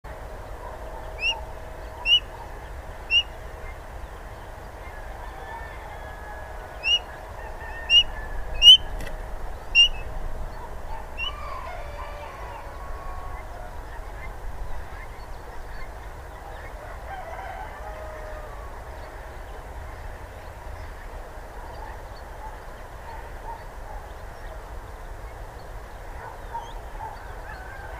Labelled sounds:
Black-winged Kite (Elanus caeruleus)
- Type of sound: call, flight call
- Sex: female, male
- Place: espartinas, sevilla, andalucía, Spain
- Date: 2017-01-13